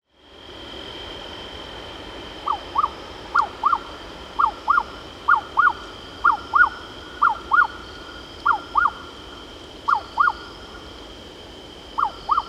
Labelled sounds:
Freckled Nightjar (Caprimulgus tristigma)
- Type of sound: song
- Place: Makhado Local Municipality (near Louis Trichardt), Vhembe District Municipality, Limpopo, South Africa
- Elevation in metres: 1100
- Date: 2023-09-02 20:30